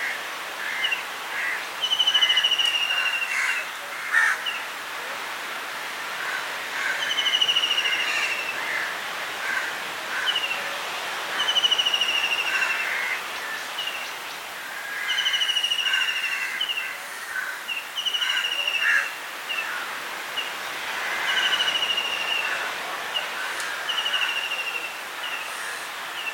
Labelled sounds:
White-throated Kingfisher (Halcyon smyrnensis)